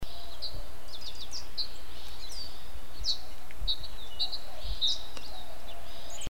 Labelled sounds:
Canyon Wren (Catherpes mexicanus)
- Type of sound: call
- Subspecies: conspersus
- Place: Comondu, Baja Sur, Mexico
- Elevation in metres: 200
- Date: 2007-03-17 07:00
- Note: subspecies modified (April 2021) to conspersus, formerly punctulatus of Grinnell, following Phillips 1986 Known Birds I: 170, and now the IOC, with croizati apparently restricted to the Cape District (but ??)